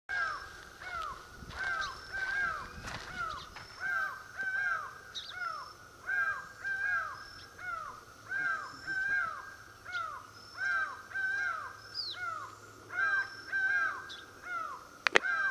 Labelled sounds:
Laughing Falcon (Herpetotheres cachinnans)
- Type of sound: song
- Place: Belize District, Belize
- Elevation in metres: 10
- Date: 2017-01-27 06:00